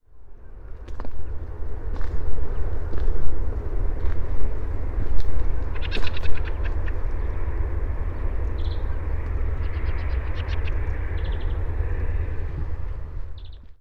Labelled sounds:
Fieldfare (Turdus pilaris)
- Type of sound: flight call
- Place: Laundry Lane (Brading Marsh RSPB), Isle of Wight, England, United Kingdom
- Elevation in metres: 0
- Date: 2021-11-29 14:45